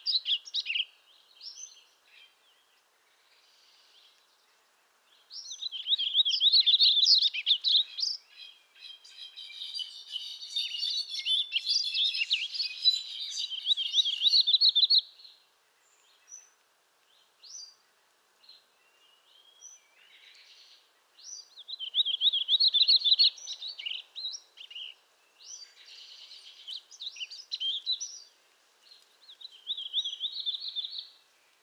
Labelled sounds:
Painted Whitestart (Myioborus pictus)
- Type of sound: song